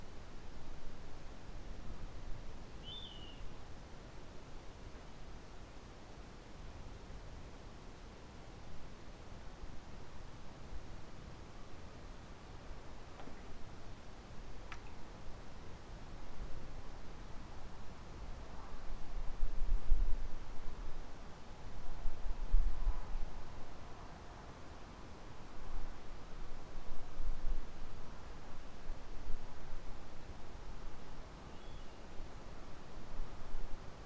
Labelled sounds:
Water Rail (Rallus aquaticus)
- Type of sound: nocturnal flight call
- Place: Clevedon, North Somerset, England, United Kingdom
- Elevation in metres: 10
- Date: 2020-06-22 02:11